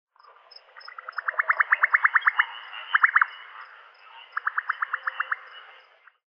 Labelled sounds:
Slender-tailed Nightjar (Caprimulgus clarus)
- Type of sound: call
- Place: Bilen Lodge area, Ethiopia
- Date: 2015-12-07 5:30